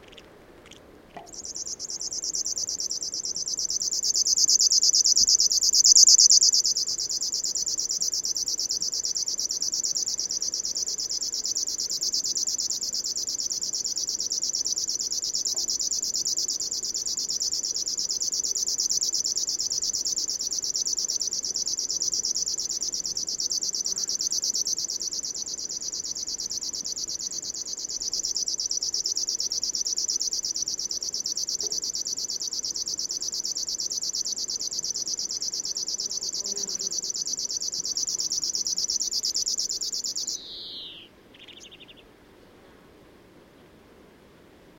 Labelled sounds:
River Warbler (Locustella fluviatilis)
- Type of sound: song